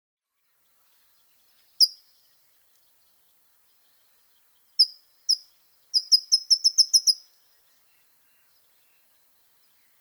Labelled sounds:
California Towhee (Melozone crissalis)
- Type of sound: call, song
- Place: Smuggler's Gulch, San Diego County, California, United States
- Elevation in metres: 10
- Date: 2021-09-09 06:53